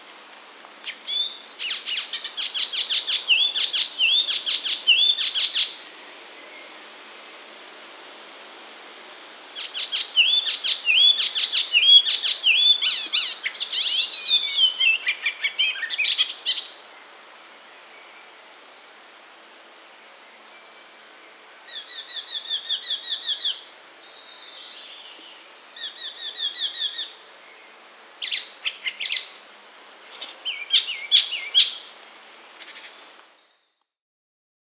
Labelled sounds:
Icterine Warbler (Hippolais icterina)
- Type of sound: song